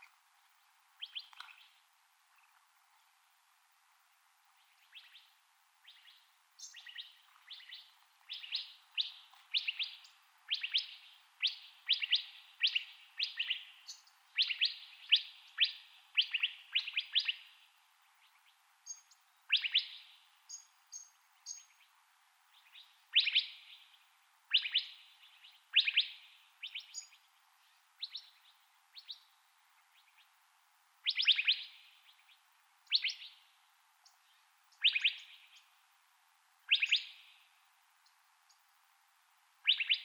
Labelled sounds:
Curve-billed Thrasher (Toxostoma curvirostre)
- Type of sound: call